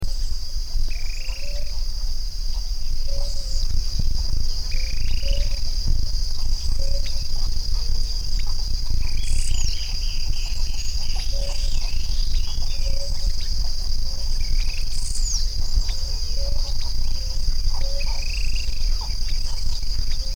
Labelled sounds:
Yellow Tyrannulet (Capsiempis flaveola)
- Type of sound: song
- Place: Yacumama, Rioja, San Martin, Peru
- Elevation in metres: 1000
- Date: 2005-02-16 6:45